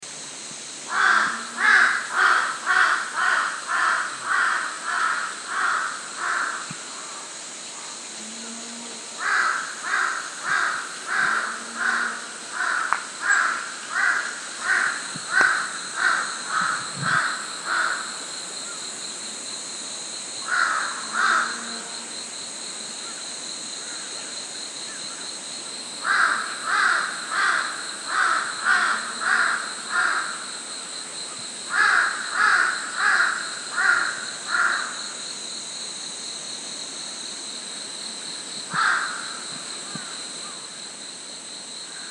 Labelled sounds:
Large-billed Crow (Corvus macrorhynchos)
- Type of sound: call
- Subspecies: connectens
- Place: Oku area, Kunigami, Okinawa Prefecture, Japan
- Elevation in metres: 190
- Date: 2013-06-13 09:05
- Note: Same individual(s) as on XC156096, XC156097